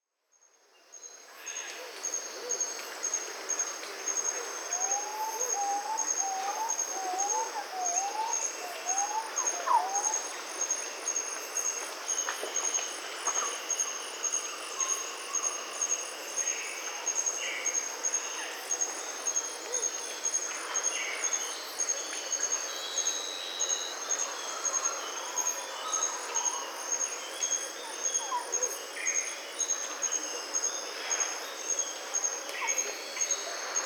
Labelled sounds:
Dwarf Fruit Dove (Ptilinopus nainus)
- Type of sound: song
- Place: near Marandan Weser, Batanta, Indonesia
- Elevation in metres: 30
- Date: 2019-08-24 08:00